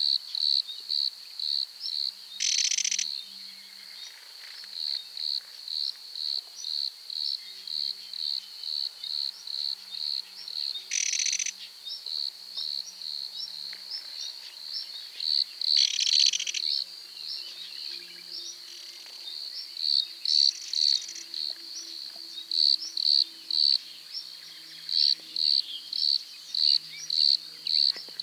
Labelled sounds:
Spectacled Warbler (Curruca conspicillata)